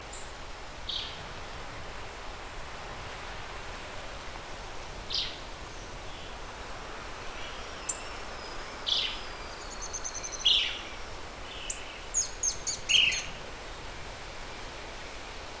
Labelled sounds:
Scalloped Woodcreeper (Lepidocolaptes falcinellus)
- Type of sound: song
- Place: Aparados da Serra, Rio Grande do Sul, Brazil
- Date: 2005-08-06 06:30
- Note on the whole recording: ID certainty 90%. (Archiv. tape 381 side A track 20 seq. B)